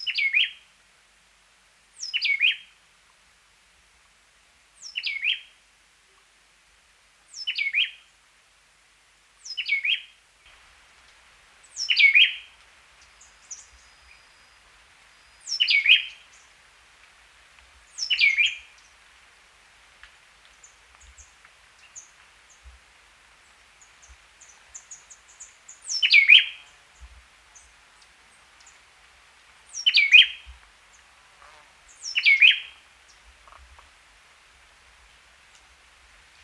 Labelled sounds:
Grey-breasted Wood Wren (Henicorhina leucophrys)
- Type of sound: song